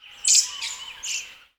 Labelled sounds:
Little Lorikeet (Parvipsitta pusilla)
- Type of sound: call
- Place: Genowlan Rd, Glen Alice, New South Wales, Australia
- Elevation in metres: 320
- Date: 2013-12-27 09:00